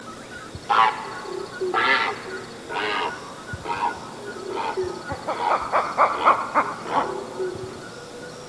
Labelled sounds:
Cocoi Heron (Ardea cocoi)
- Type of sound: call
- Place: Pantanal, Pixaim area, Mato Grosso, Brazil
- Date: 2005-07-30 05:45
- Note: ID certainty 100%. (Archiv. tape 377 side B track 38 seq. D)